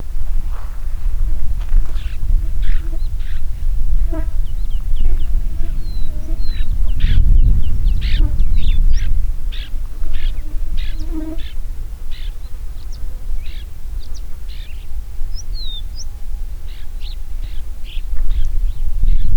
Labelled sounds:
Stark's Lark (Spizocorys starki)
- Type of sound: call
- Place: Baia Farta, Baía Farta, Benguela, Angola
- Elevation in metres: 380
- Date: 2021-09-08 09:58